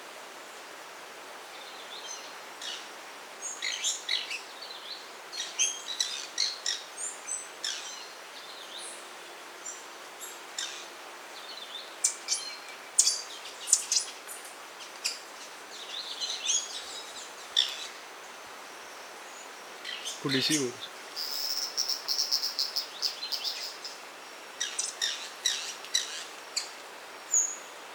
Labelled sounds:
Crested Ant Tanager (Habia cristata)
- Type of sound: call